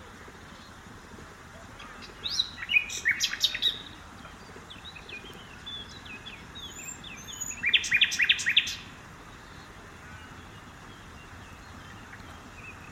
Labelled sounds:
Common Nightingale (Luscinia megarhynchos)
- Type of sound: song